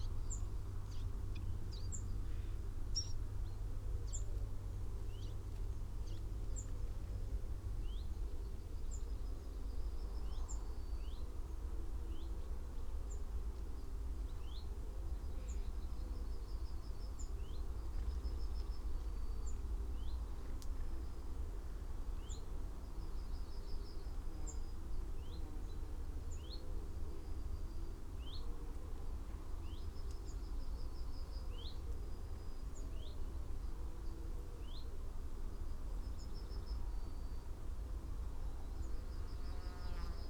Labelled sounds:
Common Chiffchaff (Phylloscopus collybita)